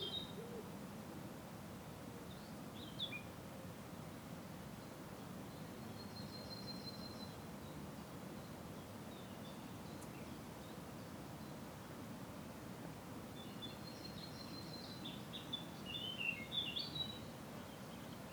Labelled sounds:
Yellowhammer (Emberiza citrinella)